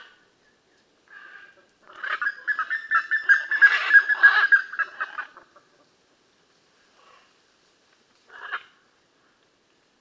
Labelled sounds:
Plumbeous Ibis (Theristicus caerulescens)
- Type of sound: call